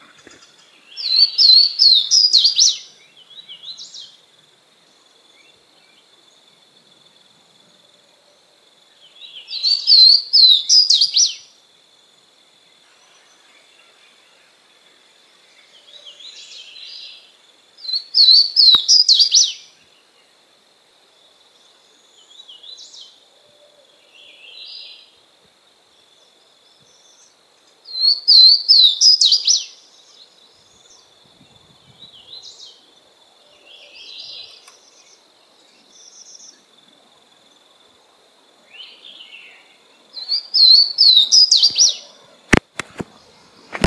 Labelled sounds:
Swainson's Warbler (Limnothlypis swainsonii)
- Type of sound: song
- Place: Steinhatchee Springs Unit SRWMD, Lafayette County, Florida, United States
- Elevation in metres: 10
- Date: 2019-04-04 08:00
- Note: Bird was singing in thick mid and understory of mixed hardwood, where I recorded and photographed the bird in 2018. A number of Hooded Warblers were singing in the same habitat. Noise reduction filter applied in Audacity